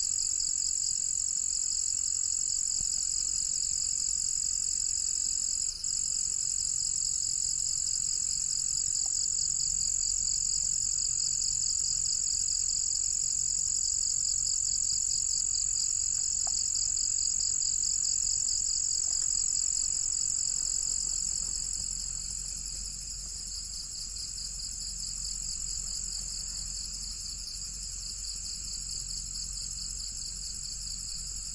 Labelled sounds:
Banggai Scops Owl (Otus mendeni)
- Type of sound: call